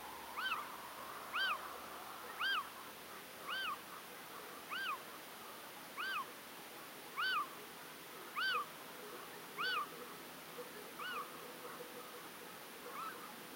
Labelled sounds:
Little Owl (Athene noctua)
- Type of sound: call
- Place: Tierra de Trujillo (near La Aldea del Obispo), Cáceres, Extremadura, Spain
- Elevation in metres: 400
- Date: 2019-01-12 8:03